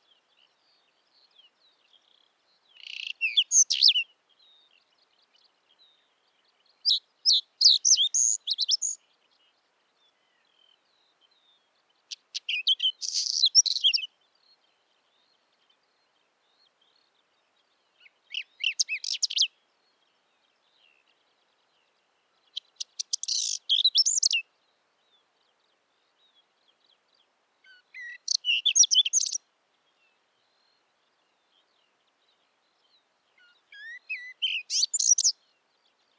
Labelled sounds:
Whinchat (Saxicola rubetra)
- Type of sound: song